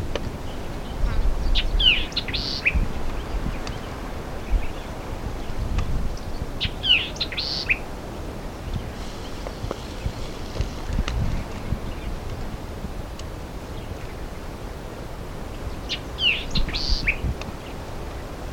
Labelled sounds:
White-eyed Vireo (Vireo griseus)
- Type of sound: song